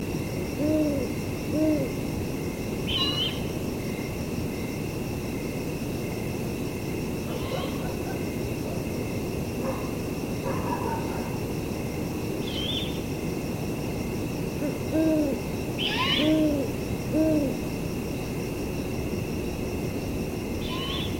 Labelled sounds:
Great Horned Owl (Bubo virginianus)
- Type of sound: begging call, call
- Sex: female, male
- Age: juvenile
- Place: East Loma Alta Drive, Altadena, Los Angeles County, California, United States
- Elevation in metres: 460
- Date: 2016-09-10 00:57
- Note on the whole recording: Begging calls by a HY female and an adult male recorded at a range of about 50 meters. Recorded in a suburban area adjacent to extensive chaparral. Equipment: Sony PCM-M10, Sennheiser ME62, and a 22 inch Telinga dish. Modifications to the file: cropped